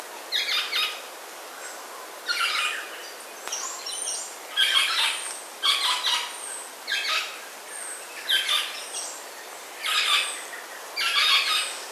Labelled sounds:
Eastern Rosella (Platycercus eximius)
- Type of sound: call
- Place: Tawharanui Regional Park, Auckland, Auckland, New Zealand
- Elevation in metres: 20
- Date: 2013-01-03 11:40
- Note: high pass filtering below 500K trimmed out some extraneous noise and other species